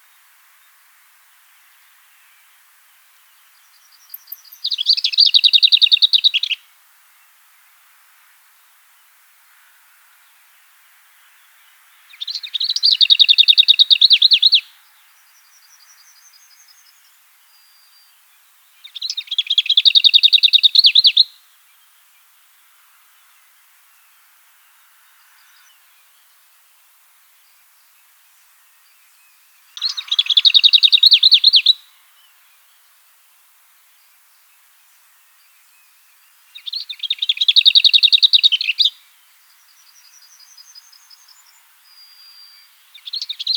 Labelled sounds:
Lesser Whitethroat (Curruca curruca)
- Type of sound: song